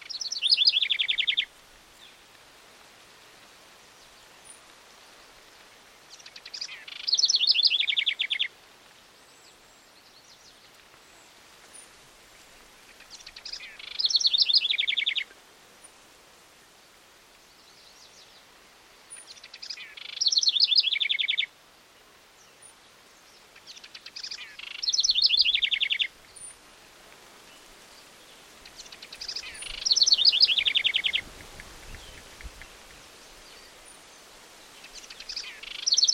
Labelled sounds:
House Wren (Troglodytes aedon)
- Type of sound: song